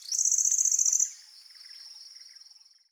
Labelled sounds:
Lanceolated Warbler (Locustella lanceolata)
- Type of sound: subsong
- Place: Bokor National Park, road up to top, Kampot Province, Cambodia
- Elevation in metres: 750
- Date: 2023-02-07 08:30